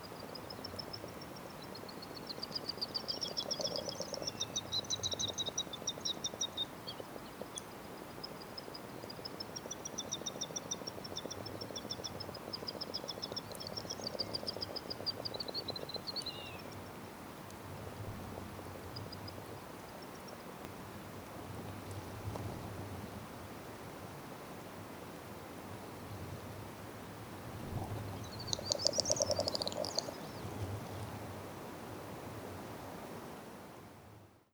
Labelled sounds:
Great Snipe (Gallinago media)
- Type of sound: song